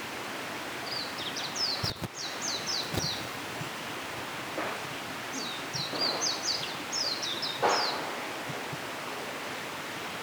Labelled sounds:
Warbling White-eye (Zosterops japonicus)
- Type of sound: song
- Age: adult
- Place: Kibi taki Rest house (near Karuizawa), Kitasaku District, Nagano, Japan
- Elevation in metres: 1000
- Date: 2023-10-24 07:30